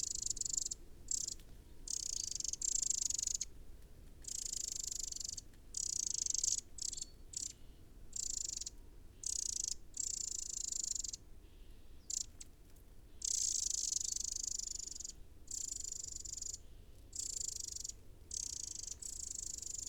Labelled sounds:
Eurasian Wren (Troglodytes troglodytes)
- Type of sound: call